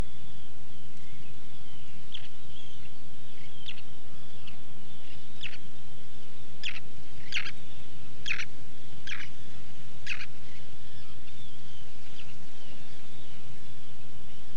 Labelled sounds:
Roseate Tern (Sterna dougallii)
- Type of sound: flight call
- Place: Carne, Wexford, County Wexford, Ireland
- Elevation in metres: 0
- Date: 2022-07-14 07:00